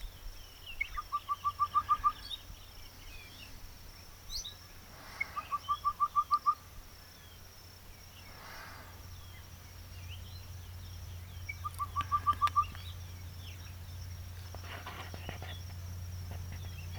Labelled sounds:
Olive Bushshrike (Chlorophoneus olivaceus)
- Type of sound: song